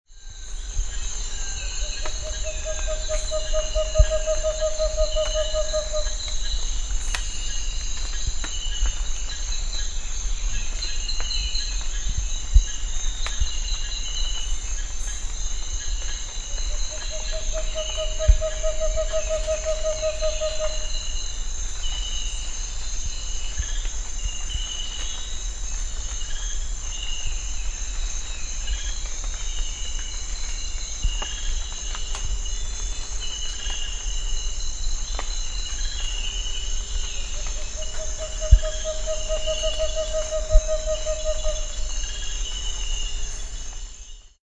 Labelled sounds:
Tawny-bellied Screech Owl (Megascops watsonii)
- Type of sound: song
- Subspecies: watsonii
- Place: ACTS, Loreto, Peru
- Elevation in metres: 120
- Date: 2010-06-15 5:45
- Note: After playback. Brown morph